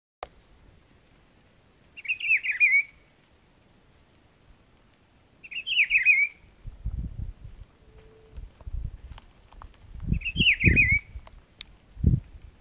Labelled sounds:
Rufous-browed Peppershrike (Cyclarhis gujanensis)
- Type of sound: song
- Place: Caatinga preservada da santa cruz-Pão de Açúcar-Alagoas-Brasil, Brazil
- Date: 2012-03-16 09:40
- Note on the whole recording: Gravado em um pequeno pedaço de caatinga preservado na santa cruz -Pão de Açúcar-Alagoas Brasil